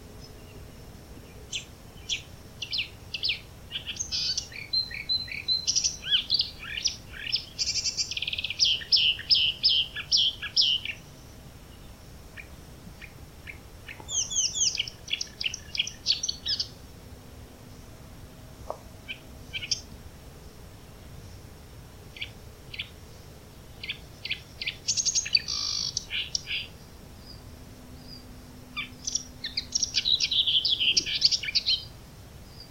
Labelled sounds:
Marsh Warbler (Acrocephalus palustris)
- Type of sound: song